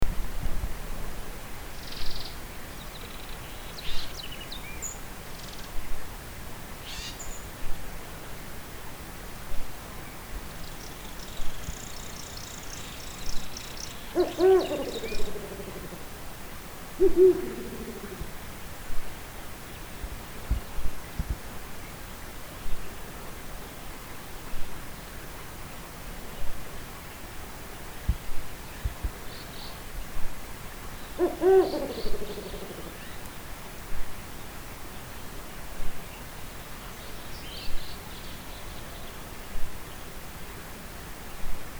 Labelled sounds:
Lesser Horned Owl (Bubo magellanicus)
- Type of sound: song
- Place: Valle Challhuaco, Bariloche (PN Nahuel Huapi), Río Negro, Argentina
- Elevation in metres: 1500
- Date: 2012-11-11 20:30
- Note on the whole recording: BLL 360-27. (Table 2). Lopez-Lanus (en prensa) New species of Bubo according to the bioacustic comparative analysis of Lesser Horned Owl (Bubo magellanicus) and other taxa of the Andes with the subspecies Bubo virginianus in America. Hornero